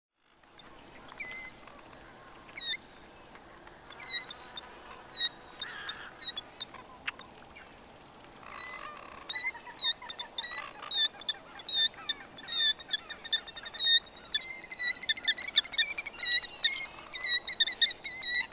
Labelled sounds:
Killdeer (Charadrius vociferus)
- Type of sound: call
- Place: Orlando Wetlands, Christmas, Orange County, Florida, United States
- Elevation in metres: 0
- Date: 2018-12-23 09:07